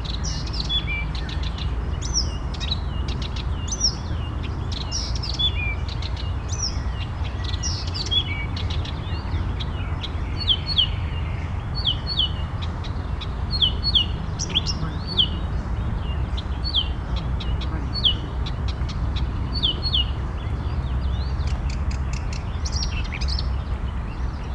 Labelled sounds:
Blyth's Reed Warbler (Acrocephalus dumetorum)
- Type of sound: song